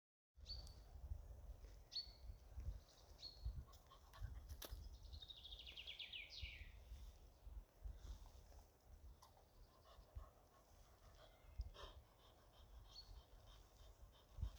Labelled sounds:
Common Chaffinch (Fringilla coelebs)
- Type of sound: call, song
- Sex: male
- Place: Forest, Poland
- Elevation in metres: 143
- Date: 2022-04-12 14:30
- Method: in the hand
- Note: A dog in the background